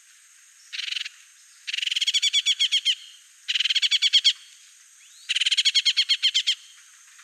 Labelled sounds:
Yellow-tufted Woodpecker (Melanerpes cruentatus)
- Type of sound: call
- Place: Explorama Lodge, Loreto, Peru
- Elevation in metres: 100
- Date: 2015-05-20 11:00